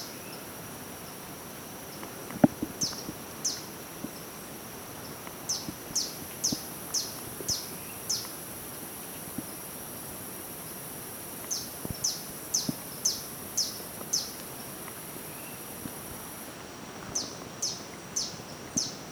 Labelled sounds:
Brown Violetear (Colibri delphinae)
- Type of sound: song